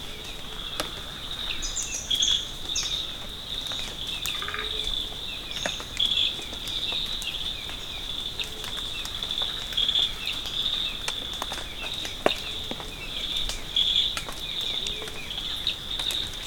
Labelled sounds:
Bougainville White-eye (Zosterops hamlini)
- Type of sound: call
- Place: 2000m Camp, Mt. Balbi, Rotokas, Autonomous Region of Bougainville, Papua New Guinea
- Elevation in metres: 2000
- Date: 2014-05-24 15:00
- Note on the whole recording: Flock foraging in secondary growth created by volcanic landslide